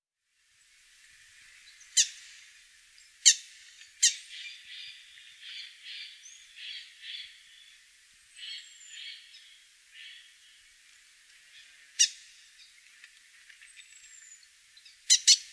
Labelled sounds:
Black-and-white Seedeater (Sporophila luctuosa)
- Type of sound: call
- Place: Carpish Tunnel, Huánuco, Peru
- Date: 2008-07-31 09:00
- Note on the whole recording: ID certainty 90%. (Archiv. tape 534 side A track 115 seq. A)